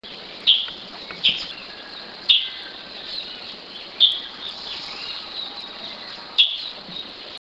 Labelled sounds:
Chalk-browed Mockingbird (Mimus saturninus)
- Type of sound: call
- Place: Parque Municipal Nove de Julho, São Paulo, SP, Brazil
- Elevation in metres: 760
- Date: 2008-11-07 10:30